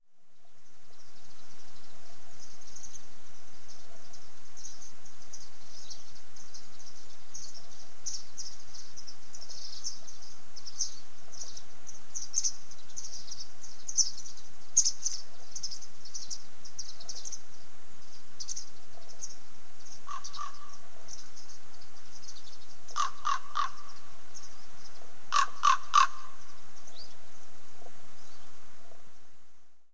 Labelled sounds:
White Wagtail (Motacilla alba)
- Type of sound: call, flight call
- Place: Landsort, Nynäshamn Municipality, Stockholms län, Sweden
- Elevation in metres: 10
- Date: 2021-09-12 07:30